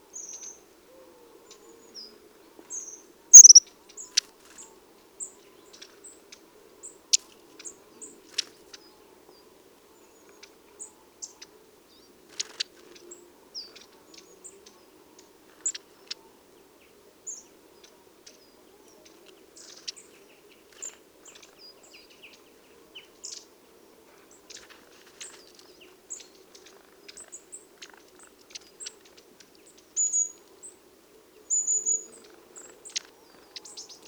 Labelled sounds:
Long-tailed Tit (Aegithalos caudatus)
- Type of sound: call